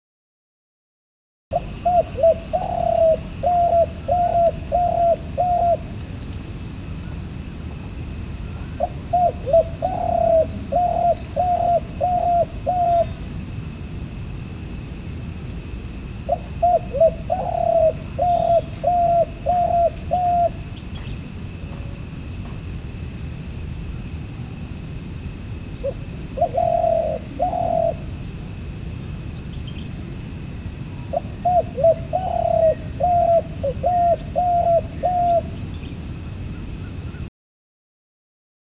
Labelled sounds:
Spotted Dove (Spilopelia chinensis)
- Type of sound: call
- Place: Ramanthali, Kerala, India
- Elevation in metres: 10
- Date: 2019-09-02 08:30